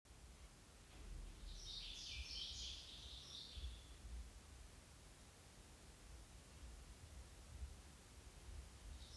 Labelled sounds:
House Bunting (Emberiza sahari)
- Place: Derb Ben Moussa-sidi Ben Slimane, Marrakesh, Morocco
- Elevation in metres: 460
- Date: 2024-02-17 08:19
- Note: Recording made using the ChirpOMatic app